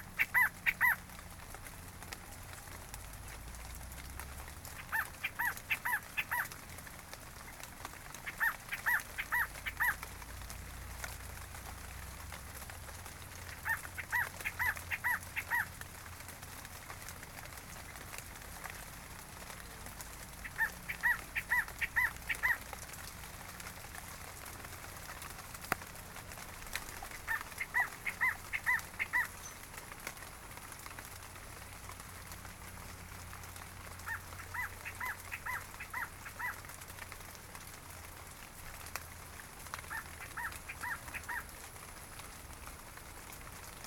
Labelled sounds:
Rio Branco Antbird (Cercomacra carbonaria)
- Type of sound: song